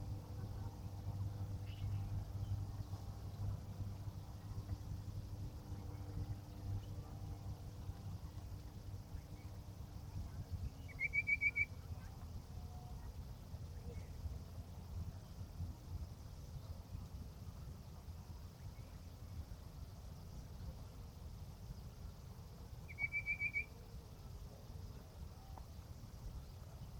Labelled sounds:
Black-chinned Babbler (Cyanoderma pyrrhops)
- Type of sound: song